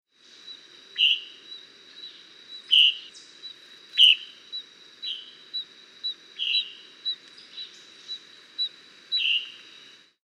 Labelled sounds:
White-breasted Wood Wren (Henicorhina leucosticta)
- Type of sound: call
- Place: Las Heliconias Lodge, Alajuela, Costa Rica
- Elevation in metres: 800
- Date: 2010-03-25 16:10